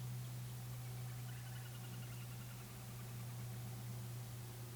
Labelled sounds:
Little Grebe (Tachybaptus ruficollis)
- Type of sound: flight call
- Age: adult
- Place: Presly, Cher, Centre-Val de Loire, France
- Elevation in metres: 220
- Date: 2021-04-19 23:00
- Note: Hello, Is this a Little Grebe ?